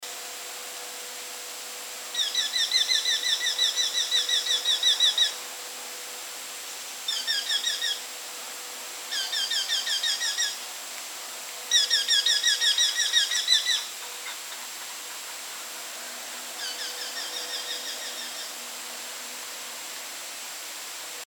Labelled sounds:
Eurasian Hobby (Falco subbuteo)
- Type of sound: alarm call
- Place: Clenchwarton Marsh, Terrington, Norfolk, United Kingdom
- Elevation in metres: 1
- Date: 2011-08-19 19:30
- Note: An adult repeatedly alarm calling as it apprently tried to find a temporary roost site. High pass filtered